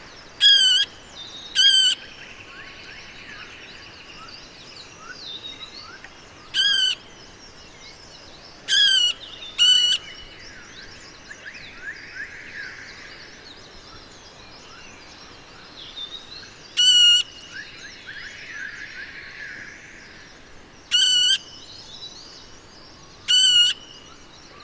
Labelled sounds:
Brown-fronted Woodpecker (Dendrocoptes auriceps)
- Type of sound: call